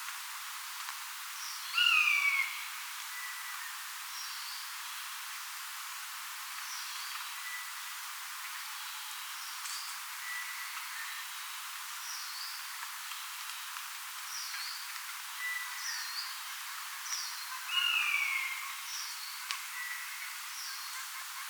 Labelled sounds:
Mountain Buzzard (Buteo oreophilus)
- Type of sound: call
- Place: Nyamigado camp (and day trips from here), Mafwemiro forest, Mpwapwa, Dodoma Region, Tanzania
- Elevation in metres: 2020
- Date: 2019-06-15 08:50